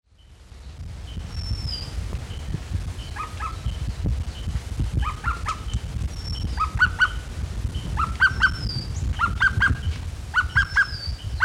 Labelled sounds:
Blackish Tapaculo (Scytalopus latrans)
- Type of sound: song
- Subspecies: latrans
- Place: Bolívar: 10 km NW Salinas, Ecuador
- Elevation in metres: 3200
- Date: 1995-02-04 06:04